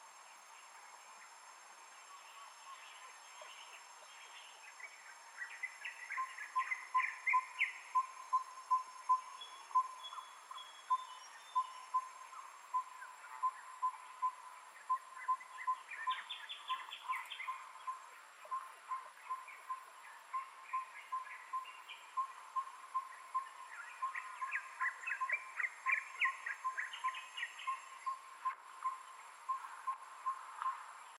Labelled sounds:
Yellow-rumped Tinkerbird (Pogoniulus bilineatus)
- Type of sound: song